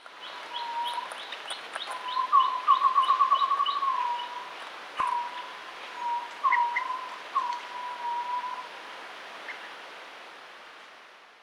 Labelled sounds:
Wedge-tailed Green Pigeon (Treron sphenurus)
- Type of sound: song
- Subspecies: sphenurus
- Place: Green Climbers Home, Thakhek, Khammouane, Laos
- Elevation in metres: 220
- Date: 2022-02-25 08:30